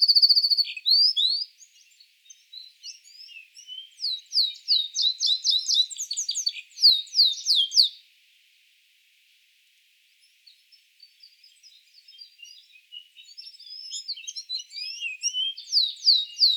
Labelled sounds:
Atlantic Canary (Serinus canaria)
- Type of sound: song